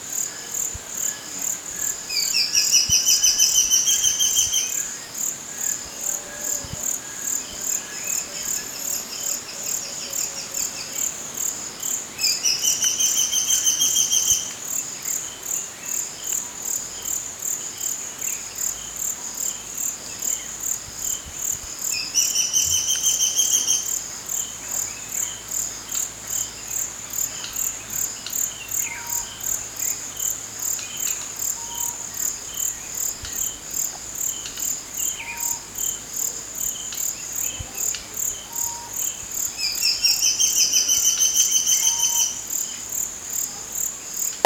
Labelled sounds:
Little Sparrowhawk (Accipiter minullus)
- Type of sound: call
- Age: juvenile
- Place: Choma, Southern, Zambia
- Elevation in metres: 1400
- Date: 2015-12-22 15:30